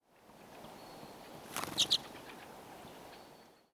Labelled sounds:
Common Redpoll (Acanthis flammea)
- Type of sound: flight call
- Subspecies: flammea
- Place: Sääre, Torgu vald, Saaremaa, Estonia
- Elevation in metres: 10
- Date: 2020-10-20 11:00
- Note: Release after ringing